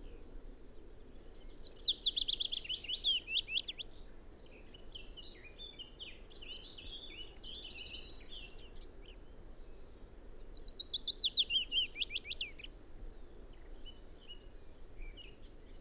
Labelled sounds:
Willow Warbler (Phylloscopus trochilus)
- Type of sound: song